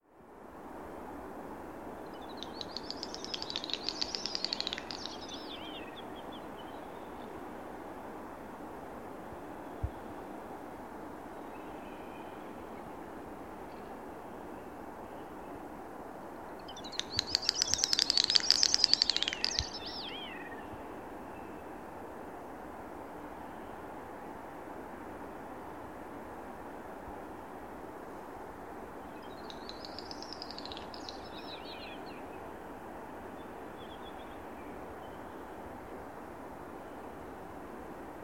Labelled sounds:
Great Snipe (Gallinago media)
- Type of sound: song
- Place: Klimpfjäll, Vilhelmina Municipality, Västerbottens län, Sweden
- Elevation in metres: 600
- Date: 2019-06-18 22:30